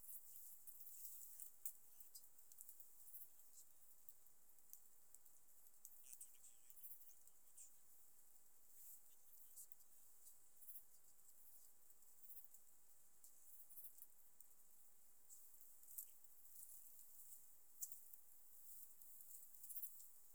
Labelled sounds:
Dark Bush-cricket (Pholidoptera griseoaptera)
- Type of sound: calling song